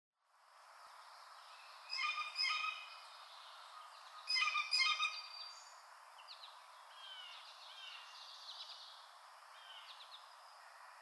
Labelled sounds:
Blue Jay (Cyanocitta cristata)
- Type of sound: call
- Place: Laudholm Farms, Wells, Maine, United States
- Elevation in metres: 10
- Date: 2012-05-18 08:03